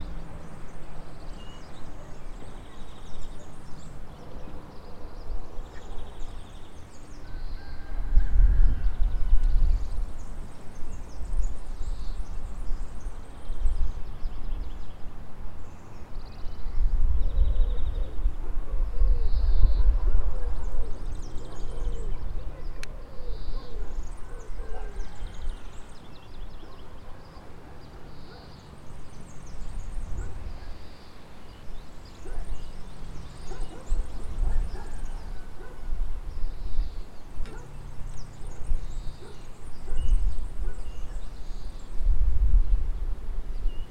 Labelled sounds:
European Serin (Serinus serinus)
- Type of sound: song
- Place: Tarragonès (near Cambrils), Tarragona, Catalunya, Spain
- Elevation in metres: 30
- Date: 2020-05-11 09:30